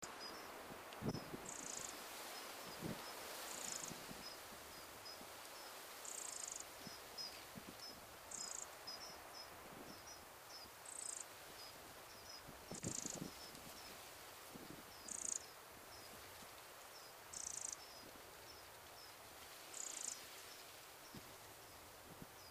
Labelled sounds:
Eurasian Wren (Troglodytes troglodytes)
- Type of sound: call
- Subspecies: indigenus
- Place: Chevington Pools, Northumberland, United Kingdom
- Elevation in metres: 7
- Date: 2010-10-29 08:00